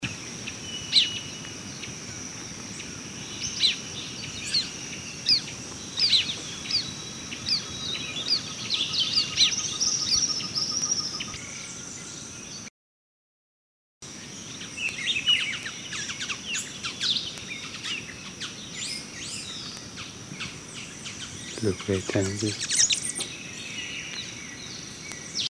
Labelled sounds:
Blue-grey Tanager (Thraupis episcopus)
- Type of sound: call, calls
- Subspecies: quaesita
- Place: AM Ecuador Manabí: Río Ayampe
- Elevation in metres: 25
- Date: 1990-12-30